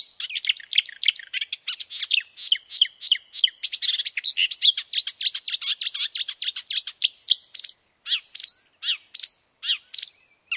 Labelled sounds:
Marsh Warbler (Acrocephalus palustris)